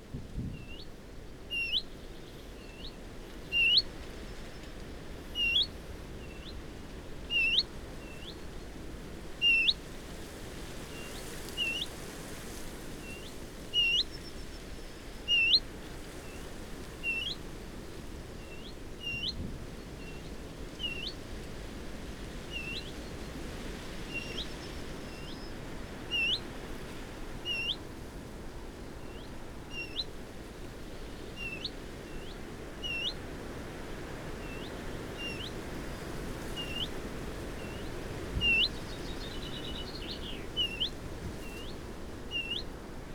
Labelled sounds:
Willow Warbler (Phylloscopus trochilus)
- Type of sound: call